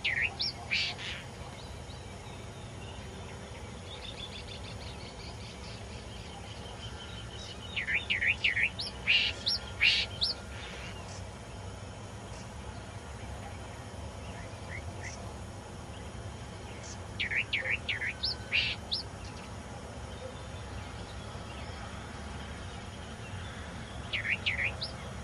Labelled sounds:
Chalk-browed Mockingbird (Mimus saturninus)
- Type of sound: song